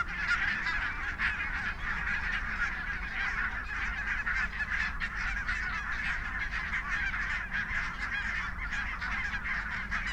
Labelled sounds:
Barnacle Goose (Branta leucopsis)